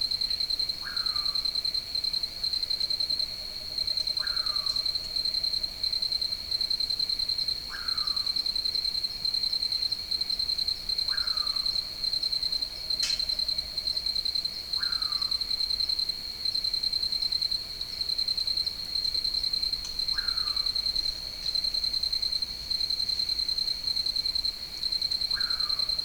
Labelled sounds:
Ocellated Poorwill (Nyctiphrynus ocellatus)
- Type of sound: song